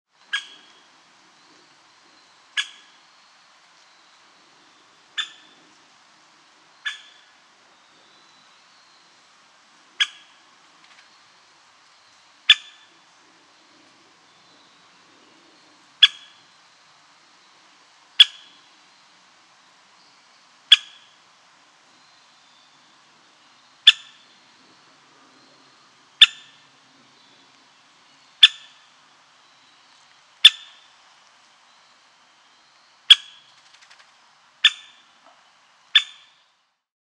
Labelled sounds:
White-backed Woodpecker (Dendrocopos leucotos)
- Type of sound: call
- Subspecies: namiyei
- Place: Mi-ike, Miyazaki Prefecture, Japan
- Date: 2015-05-23 12:00